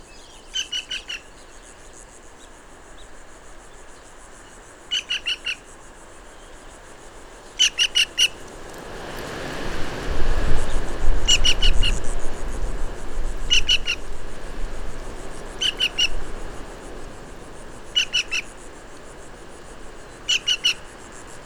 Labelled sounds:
Green Jay (Cyanocorax luxuosus)
- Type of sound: call
- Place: General Bravo, Nuevo León, Mexico
- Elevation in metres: 260
- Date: 2017-07-21 11:00
- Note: Wildtronics mono amplified Tascam DR05 windy, in the middle of the recording a strong windy rafale